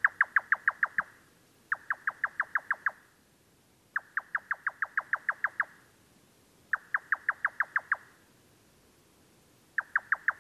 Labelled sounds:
Grey Nightjar (Caprimulgus jotaka)
- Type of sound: song